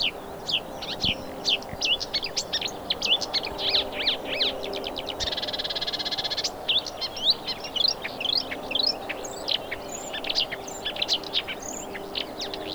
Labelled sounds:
Marsh Warbler (Acrocephalus palustris)
- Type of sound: song